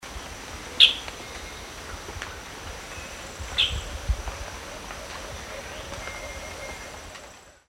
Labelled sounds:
Long-tailed Triller (Lalage leucopyga)
- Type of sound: call
- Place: lower Baranaigasi Ridge, Makira, Solomon Islands
- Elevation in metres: 350
- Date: 2006-12-08 06:35
- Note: Tape ref. A 9-10